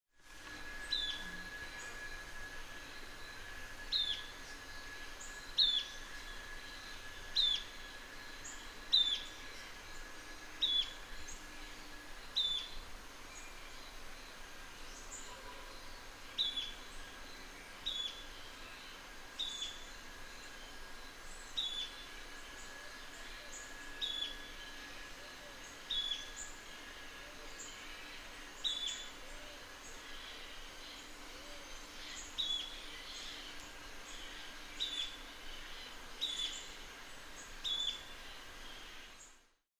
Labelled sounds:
Yellow-bellied Flycatcher (Empidonax flaviventris)
- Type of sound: call
- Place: RNP Los Tarrales, Suchitepéquez, Guatemala
- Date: 2024-02-10 16:00